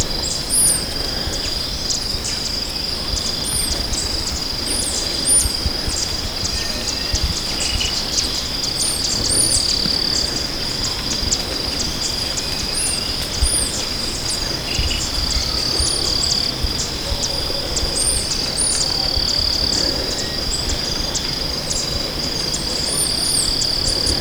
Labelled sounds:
Golden-collared Honeycreeper (Iridophanes pulcherrimus)
- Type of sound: call
- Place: Plataforma, San Martin, Peru
- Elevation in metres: 1600
- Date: 2022-11-10 07:00